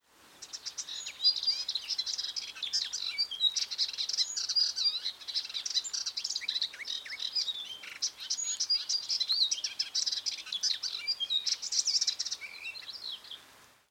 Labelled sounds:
Melodious Warbler (Hippolais polyglotta)
- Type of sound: song
- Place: Mainz-Bingen (near Ingelheim am Rhein), Darmstadt, Rheinland-Pfalz, Germany
- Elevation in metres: 100
- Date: 2020-05-17 14:30